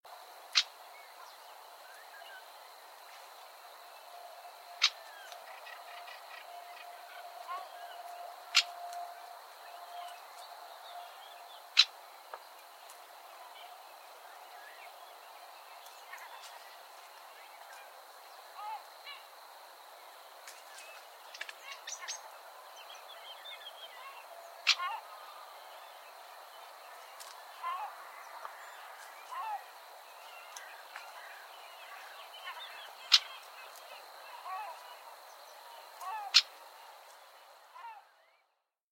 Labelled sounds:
Eurasian Reed Warbler (Acrocephalus scirpaceus)
- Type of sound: call
- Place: Chablais de Cudrefin, VD, Switzerland
- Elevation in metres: 420
- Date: 2017-07-06 08:00